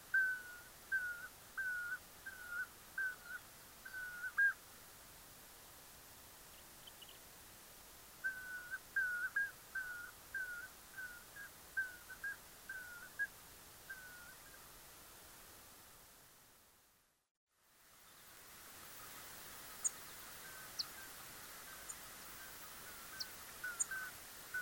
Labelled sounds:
Patagonian Tinamou (Tinamotis ingoufi)